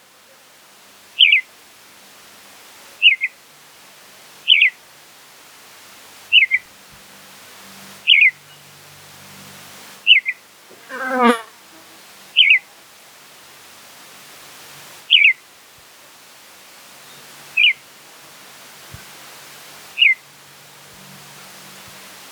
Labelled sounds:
Eastern Clapper Lark (Mirafra fasciolata)
- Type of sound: call
- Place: Klerksdorp, Southern DC, North West, South Africa
- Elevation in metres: 1500
- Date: 2019-02-16 10:00
- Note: Different call made by bird perched on fence